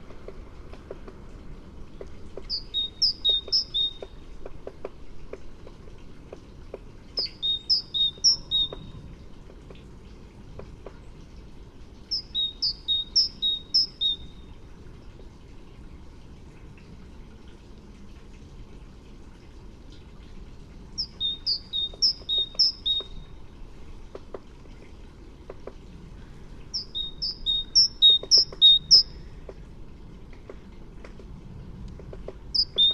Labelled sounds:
Great Tit (Parus major)
- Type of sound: song